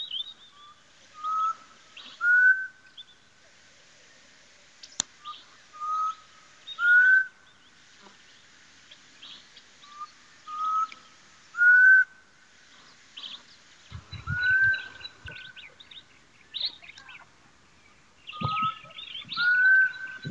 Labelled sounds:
Black Cuckoo (Cuculus clamosus)
- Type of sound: call
- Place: Humansdorp, Western District, Eastern Cape, South Africa
- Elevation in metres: 30
- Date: 2017-10-21 10:30
- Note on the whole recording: Afrikaans name: Swartkoekoek